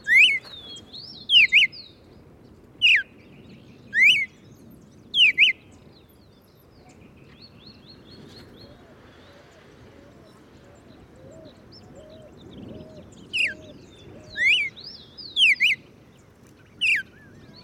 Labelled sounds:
Red-crested Cardinal (Paroaria coronata)
- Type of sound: song